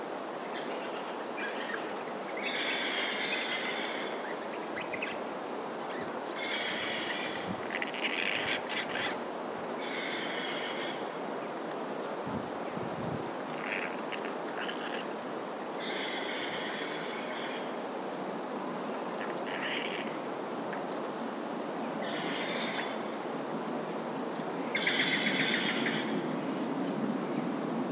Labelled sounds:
Steller's Jay (Cyanocitta stelleri)
- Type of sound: call
- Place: Fish Creek Road gate, San Bernardino Mountains, San Bernardino County, California, United States
- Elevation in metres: 2100
- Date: 2019-08-03 13:44
- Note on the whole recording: Various sounds recorded from a group of jays at ranges of 15-30 meters in an area with scrub oak, canyon live oak, Jeffrey pine, white fir, and western juniper. Equipment: Sony PCM-M10 and a Sennheiser ME67